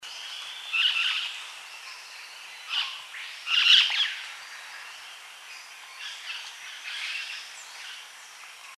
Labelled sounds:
Golden-tailed Parrotlet (Touit surdus)
- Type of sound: flight call
- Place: Fazenda Pedra Branca, Estação Ecológica de Murici, Murici, Alagoas, Brazil
- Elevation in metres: 420
- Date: 2017-09-08 7:40